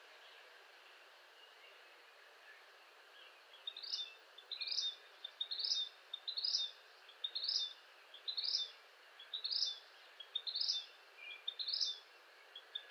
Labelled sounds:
Vermilion Flycatcher (Pyrocephalus obscurus)
- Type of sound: dawn song